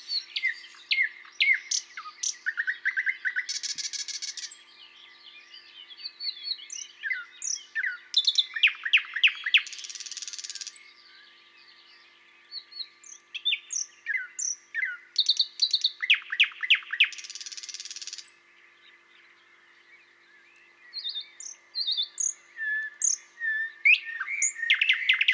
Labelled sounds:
Thrush Nightingale (Luscinia luscinia)